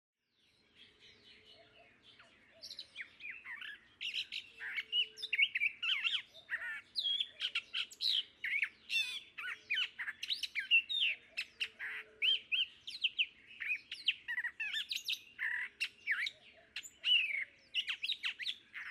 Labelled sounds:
Long-billed Thrasher (Toxostoma longirostre)
- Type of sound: song
- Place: Santa Ana National Wildlife Refuge, Texas, United States
- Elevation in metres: 30
- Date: 2015-05-12 12:43